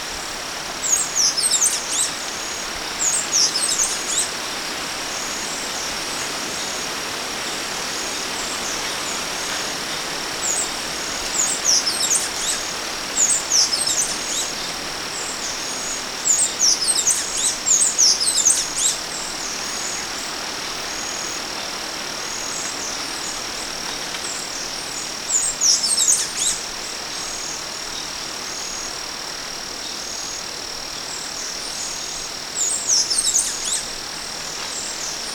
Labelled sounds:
Streak-throated Hermit (Phaethornis rupurumii)
- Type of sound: song
- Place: near Autazes, amazonas., Brazil
- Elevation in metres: 50
- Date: 2014-05-22 09:30
- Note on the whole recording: Some birds perched vey low, in a secondary-growth vegetation patch, in the west bank of Madeira river